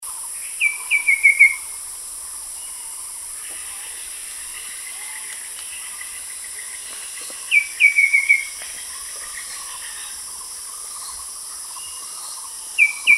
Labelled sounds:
Golden Babbler (Cyanoderma chrysaeum)
- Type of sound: song
- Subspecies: assimile
- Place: Kaeng Krachan National Park, KM 26-29, Phetchaburi, Thailand
- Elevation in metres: 750
- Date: 2012-01-25